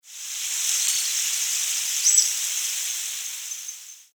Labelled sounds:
Rufous-thighed Kite (Harpagus diodon)
- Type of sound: song
- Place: Reserva Arroyo Blanco-Las Ninas, Amambay, Paraguay
- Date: 2000-10-26